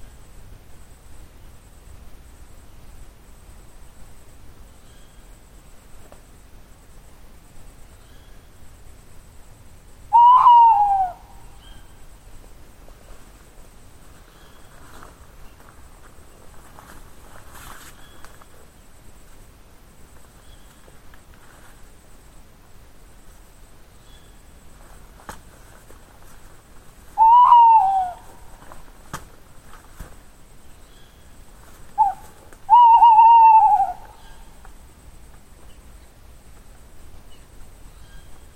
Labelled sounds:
Tawny Owl (Strix aluco)
- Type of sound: song